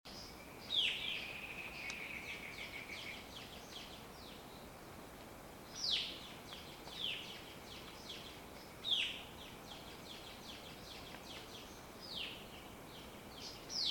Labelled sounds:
White-capped Tanager (Sericossypha albocristata)
- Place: Vereda Carrizal, Sisavita, Colombia
- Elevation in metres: 2400
- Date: 2002-03-20